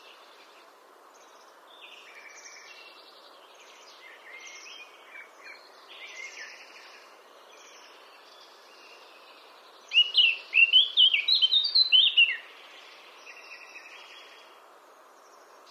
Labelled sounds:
Eurasian Blackcap (Sylvia atricapilla)
- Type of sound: song